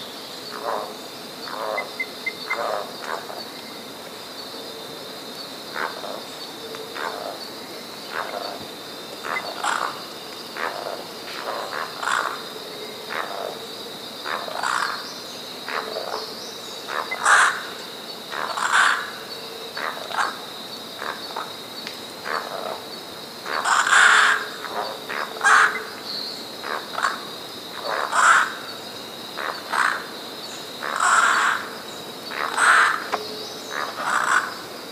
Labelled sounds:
Spot-billed Toucanet (Selenidera maculirostris)